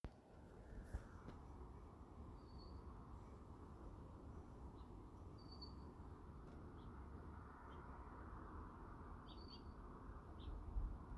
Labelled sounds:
Red-winged Blackbird (Agelaius phoeniceus)
- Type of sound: call
- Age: adult
- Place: Doylestown, Bucks County, Pennsylvania, United States
- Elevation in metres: 130
- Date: 2020-08-04 14:30
- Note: Heard in a suburban area from my deck which opens to a small lake that is frequented by herons, a variety of duck species, and Canada geese. I scanned the edges of the lake that I can see from my deck, and the trees/rooftops, but didn't see anything, so I don't know where the call was coming from. Song Sleuth suggested killdeer